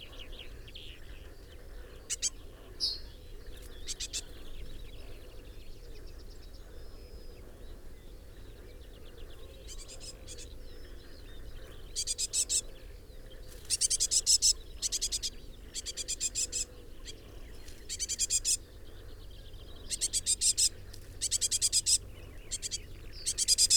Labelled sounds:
Great Tit (Parus major)